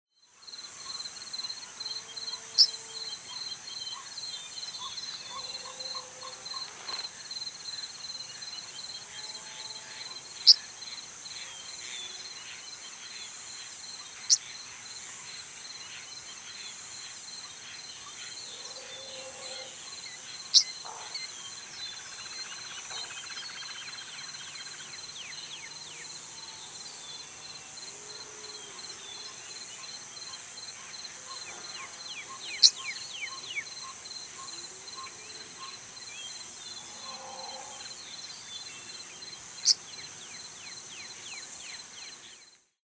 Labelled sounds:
Eastern Meadowlark (Sturnella magna)
- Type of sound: call
- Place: River Lakes Conservation Area near Viera, Brevard Co, Florida, United States
- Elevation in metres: 0
- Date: 2017-07-01 07:30
- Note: alone on the ground